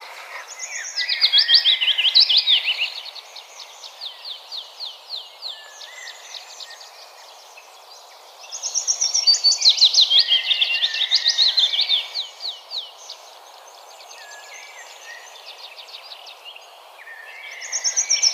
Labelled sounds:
Willow Warbler (Phylloscopus trochilus)
- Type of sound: song
- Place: Augsburg, Siebentischwald, Schiessplatzheide AAy, Germany
- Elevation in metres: 500
- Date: 2014-05-10 07:00
- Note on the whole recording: In mixed forest at the rim of an little heath